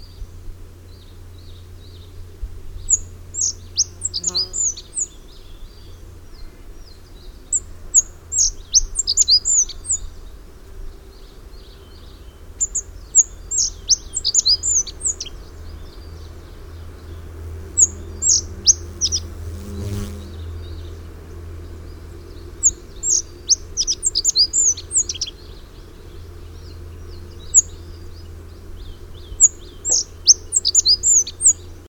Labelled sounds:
Godlewski's Bunting (Emberiza godlewskii)
- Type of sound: song